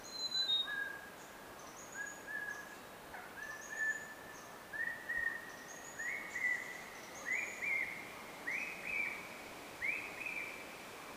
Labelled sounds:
Dark Hawk-Cuckoo (Hierococcyx bocki)
- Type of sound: song
- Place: Peninsular Malaysia (near Tanah Rata), Pahang, Malaysia
- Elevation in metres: 1700
- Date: 2023-03-07 11:00
- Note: ID by Anon Torimi. Thank you